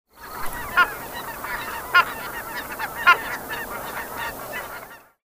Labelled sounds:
Ross's Goose (Anser rossii)
- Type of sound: flight call
- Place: Vendel Road, Salton Sea NWR, Brawley, Imperial County, California, United States
- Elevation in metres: -70
- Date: 2017-12-30 15:40